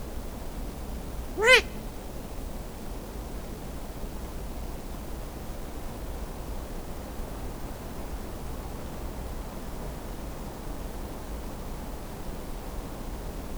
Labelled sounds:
Long-eared Owl (Asio otus)